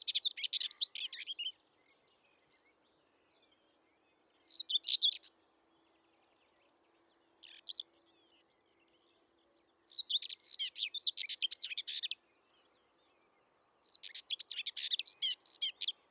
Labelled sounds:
Common Whitethroat (Curruca communis)
- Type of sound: song